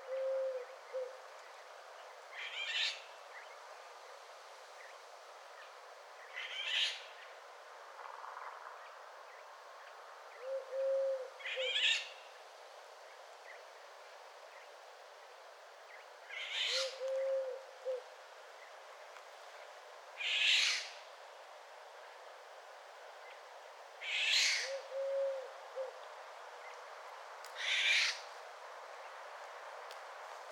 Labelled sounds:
Eurasian Golden Oriole (Oriolus oriolus)
- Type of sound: call